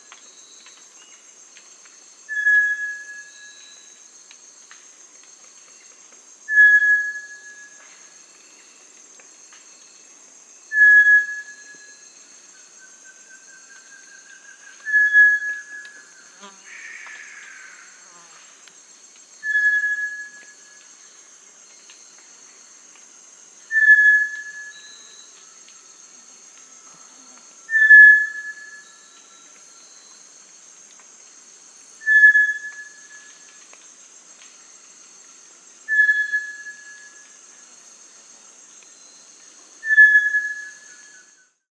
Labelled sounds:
Cinereous Tinamou (Crypturellus cinereus)